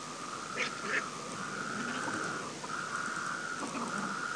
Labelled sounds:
Mallard (Anas platyrhynchos)
- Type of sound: nocturnal flight call
- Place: Solsonès (near Solsona), Lleida, Catalunya, Spain
- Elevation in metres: 700
- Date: 2020-04-16 23:30
- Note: Recorded using Iphone 3gs set up for NOCMIG night recording. Suburban habitat with groves and some fields